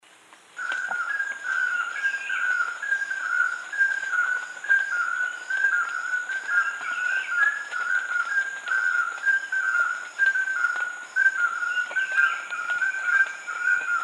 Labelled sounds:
Chestnut-headed Crake (Rufirallus castaneiceps)
- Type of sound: duet
- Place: Rio Chandless, Parque Estadual Chandless, Manoel Urbano, Acre, Brazil
- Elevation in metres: 190
- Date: 2008-02-17 07:50